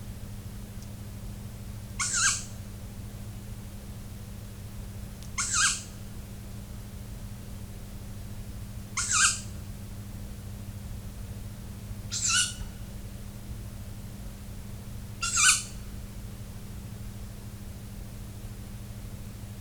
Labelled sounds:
Tawny Owl (Strix aluco)
- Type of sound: begging call